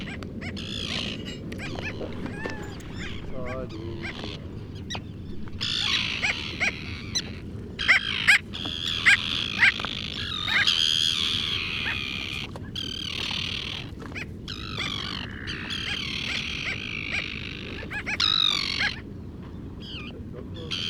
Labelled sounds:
Bridled Tern (Onychoprion anaethetus)
- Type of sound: alarm call
- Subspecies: antarcticus
- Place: Gayal, Duba, Tabuk Province, Saudi Arabia
- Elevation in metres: 10
- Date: 2021-08-22 13:00